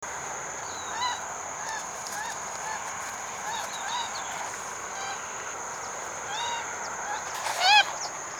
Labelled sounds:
Pheasant-tailed Jacana (Hydrophasianus chirurgus)
- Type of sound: call
- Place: Khawr Taqah, Oman
- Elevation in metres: 0
- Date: 2018-01-28 15:30